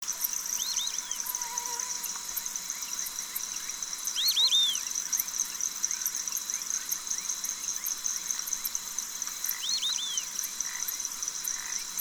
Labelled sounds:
White-faced Whistling Duck (Dendrocygna viduata)
- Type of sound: flight call
- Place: Montanha, Espírito Santo, Brazil
- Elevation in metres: 190
- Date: 2018-02-27 18:00
- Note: FCF2384 - Fonoteca Casa da Floresta